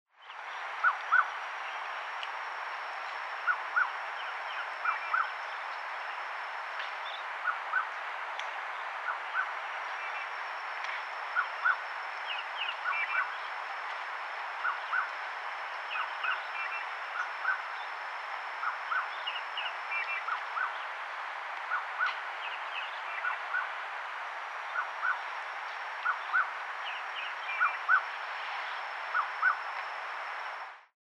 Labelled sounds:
Freckled Nightjar (Caprimulgus tristigma)
- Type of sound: song
- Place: Kabompo gorge, North-Western province, Zambia
- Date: 2019-09-17 05:20